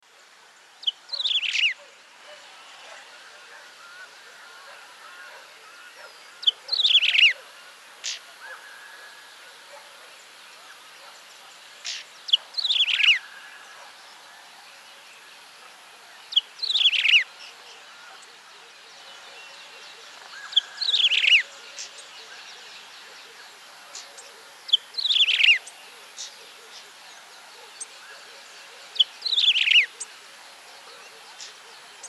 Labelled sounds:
Levaillant's Cisticola (Cisticola tinniens)
- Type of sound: song
- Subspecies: tinniens
- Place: Marshes near Amahlathi Local Municipality (near Stutterheim), Amatole, Eastern Cape, South Africa
- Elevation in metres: 900
- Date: 2019-11-14 06:54